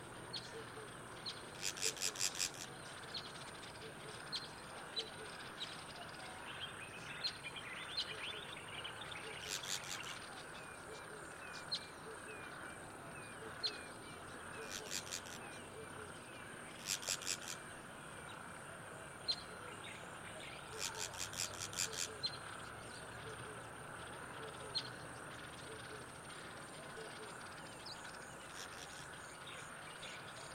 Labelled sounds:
Yellow-billed Shrike (Corvinella corvina)
- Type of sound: call
- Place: Korhogo, Région des Savanes, Ivory Coast
- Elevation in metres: 340
- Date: 2017-05-05 06:30
- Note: Near a little stream flowing through a vegetable garden area